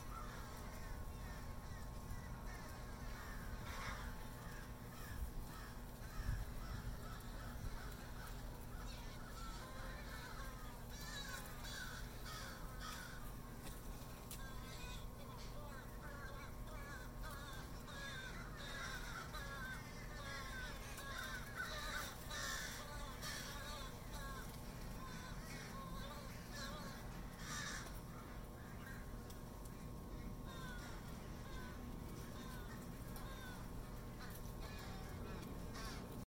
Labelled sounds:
American Crow (Corvus brachyrhynchos)